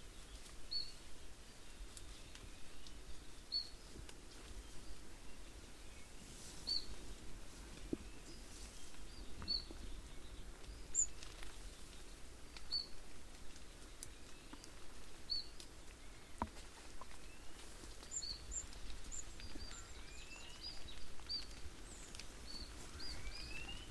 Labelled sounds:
Dusky Crimsonwing (Cryptospiza jacksoni)
- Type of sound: call